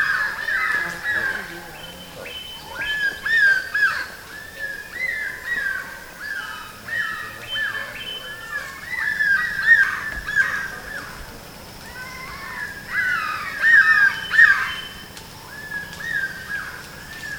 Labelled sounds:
Stork-billed Kingfisher (Pelargopsis capensis)
- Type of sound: call